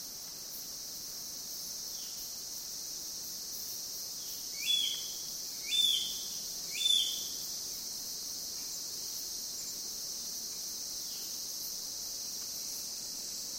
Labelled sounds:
Variable Goshawk (Accipiter hiogaster)
- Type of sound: call
- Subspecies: mortyi
- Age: juvenile
- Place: East Morotai, Morotai Island, North Maluku, Indonesia
- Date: 2014-06-30 10:20
- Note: Call (begging call ?) from perched (already flying) juvenile. Adult also seen nearby. In logged forest, second growth and clearings